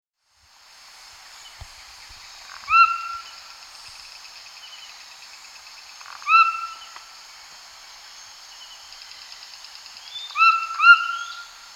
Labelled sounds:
White-throated Toucan (Ramphastos tucanus)